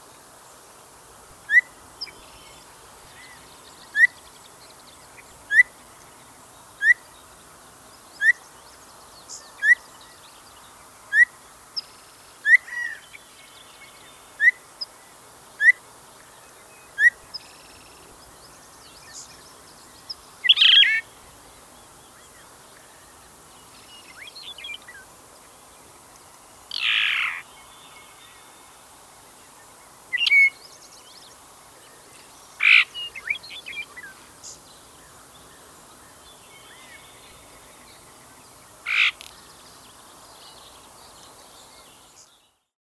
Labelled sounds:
Phainopepla (Phainopepla nitens)